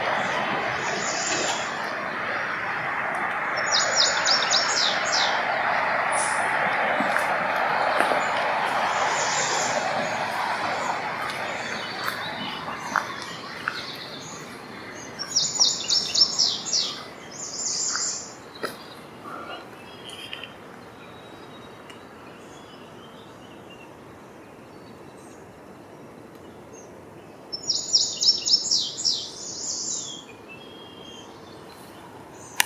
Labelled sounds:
American Goldfinch (Spinus tristis)
- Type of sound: song
- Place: UW-Lakeshore Nature Preserve - Bill's Woods, United States
- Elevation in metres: 260
- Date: 2020-06-22 08:30
- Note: Unobserved, coming from tops of deciduous trees. Bird moving the perimeter of a specific area. Previously identified as possible Indigo Bunting. American Goldfinch observed singing the same song in the same location on 6/26/20